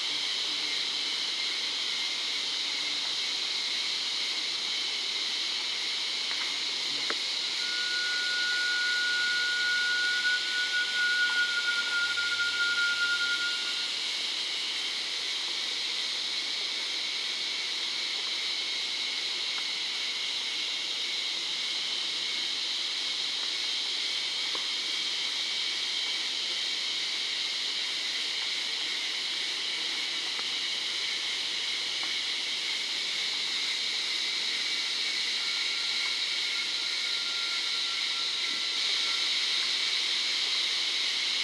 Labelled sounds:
Brazilian Tinamou (Crypturellus strigulosus)
- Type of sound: song